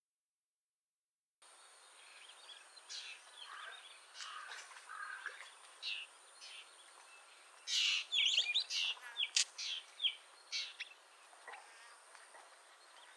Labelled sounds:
Black Drongo (Dicrurus macrocercus)
- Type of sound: song